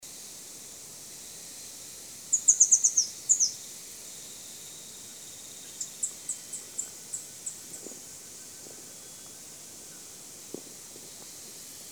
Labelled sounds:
Rufous-headed Tanager (Hemithraupis ruficapilla)
- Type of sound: subsong
- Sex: male
- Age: adult
- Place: Estrada Hans Garlip, Macaé de Cima, Nova Friburgo, RJ, Brazil
- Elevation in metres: 1100
- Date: 2021-02-16 08:59